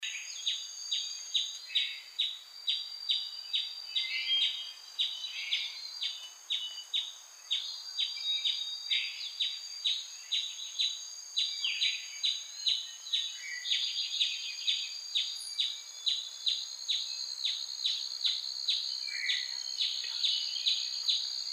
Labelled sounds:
Long-tailed Sabrewing (Pampa excellens)
- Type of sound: call
- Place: Reserva de la Biosfera Selva el Ocote, Chiapas, Mexico
- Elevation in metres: 800
- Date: 2015-03-20 08:26
- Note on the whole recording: not seen giving the call, but seen in the immediate area near the same time; recordings of Curve-winged in XC by M. Grosselet (XC165086) and O.H. Marin-Gomez (XC327974) similar